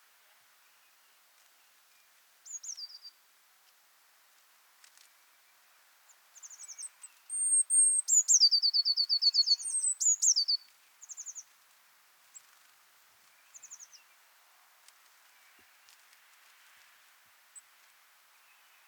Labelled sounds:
Eurasian Blue Tit (Cyanistes caeruleus)